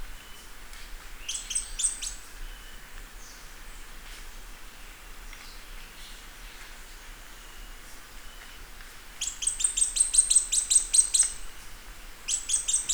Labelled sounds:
Flavescent Flycatcher (Myiophobus flavicans)
- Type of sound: song